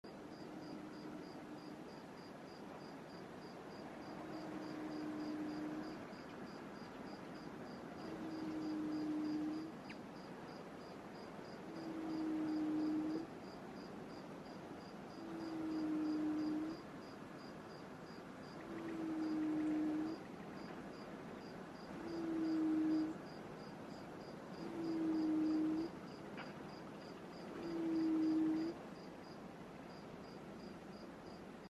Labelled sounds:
Common Buttonquail (Turnix sylvaticus)
- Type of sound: song
- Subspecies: sylvaticus
- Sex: female
- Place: sidi moussa-oualidia, el jadida, marruecos, Morocco
- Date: 2017-06-23
- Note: Sesión 1 de canto de una hembra. En esta ocasión sólo conseguí grabar de cerca uno de los ejemplares y no los dos. Volví a repetir localidad en la parcela donde grabé el día 21 de junio pues se dio la peculiar circunstancia de que había dos hembras de torillo cantando a la vez pues sus territorios eran anexos. Coloqué dos grabadoras intentando que cada uno de los aparatos coincidieran cerca del cantadero de cada uno de los ejemplares. Por desgracia hay motores de gasolina cercanos que los lugareños utilizan para accionar bombas de agua con las que regar sus parcelas de cultivo, pero el audio tiene el suficiente interés ornitológico como para subirlo a la web aun con un fuerte filtraje el cual, por otra parte, no parece afectar al canto demasiado debido a su concreto rango de frecuencia sonora. El torillo andaluz tiene una interesante inversión en los papeles sexuales poco frecuente en las aves, ya que la hembra, que es más colorida y casi un tercio mayor que el macho, canta y defiende el territorio mientras que él es quien incuba y cuida de los polluelos